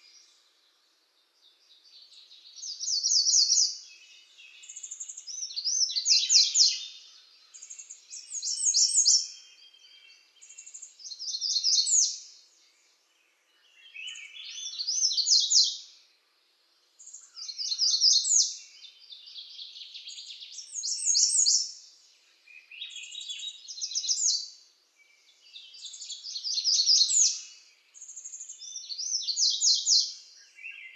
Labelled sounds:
American Redstart (Setophaga ruticilla)
- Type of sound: song